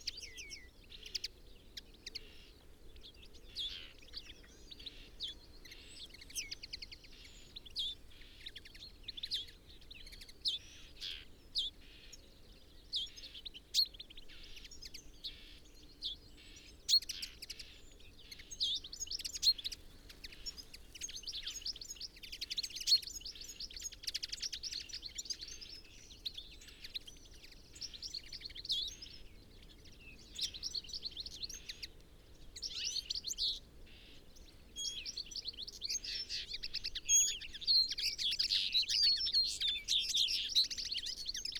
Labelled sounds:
European Goldfinch (Carduelis carduelis)